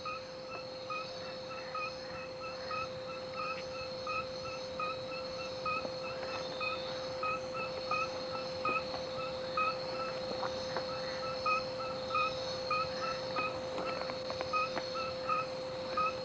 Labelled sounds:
Painted Ant-nest Frog (Lithodytes lineatus)